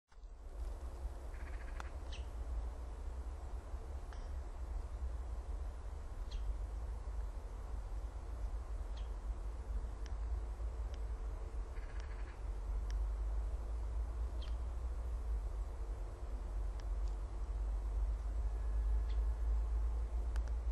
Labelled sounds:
Syrian Woodpecker (Dendrocopos syriacus)
- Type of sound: call
- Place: Białystok (near Bialystok), Biała river, Białystok County, Podlaskie Voivodeship, Poland
- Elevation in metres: 130
- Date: 2013-01-05 14:00